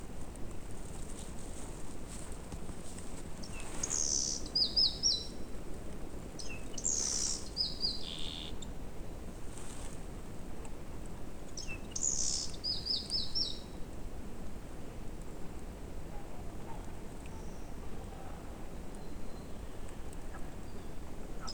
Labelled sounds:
Grass Wren (Cistothorus platensis)
- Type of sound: song
- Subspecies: aequatorialis
- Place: Parque Metropolitano Guangüiltagua, Ecuador
- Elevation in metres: 3000
- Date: 2021-07-25 11:30